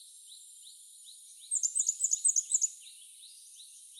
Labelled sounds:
Fire-breasted Flowerpecker (Dicaeum ignipectus)
- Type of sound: song
- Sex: male
- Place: Kaeng Krachan National Park, Panoenthung Campsite, Km 30-32, Phetchaburi, Thailand
- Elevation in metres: 950
- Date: 2015-02-02 13:00